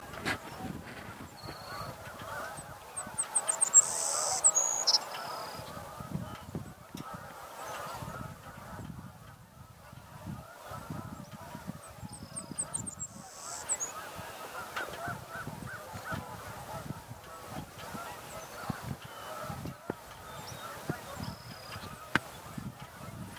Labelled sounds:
Savannah Sparrow (Passerculus sandwichensis)
- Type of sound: song
- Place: Otonabee-South Monaghan (near Bailieboro), Peterborough County, Ontario, Canada
- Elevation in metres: 260
- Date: 2016-04-17 08:00
- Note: Singing from fenceline along grassy field. Many Savannah Sparrow in this field